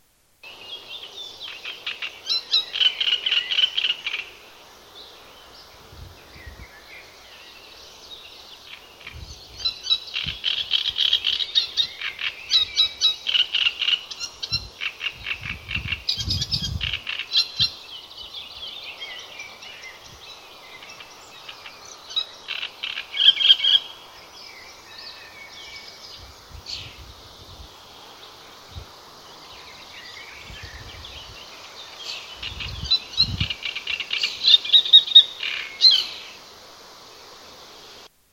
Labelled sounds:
Great Reed Warbler (Acrocephalus arundinaceus)
- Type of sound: song
- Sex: male
- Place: Tidaholm, Tidaholm Municipality, Västra Götalands län, Sweden
- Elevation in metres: 150
- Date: 2023-05-31 09:15